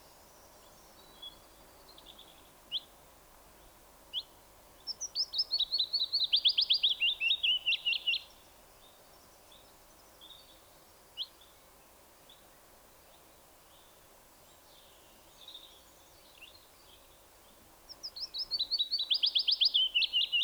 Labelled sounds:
Willow Warbler (Phylloscopus trochilus)
- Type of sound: song